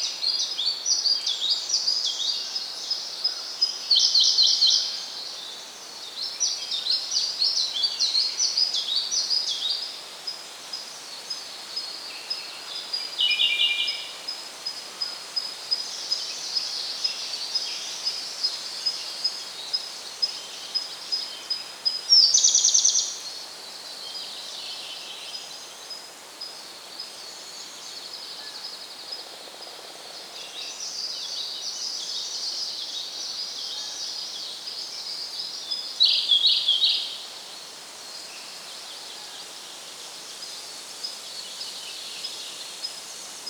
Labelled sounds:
Common Chiffchaff (Phylloscopus collybita)
- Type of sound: song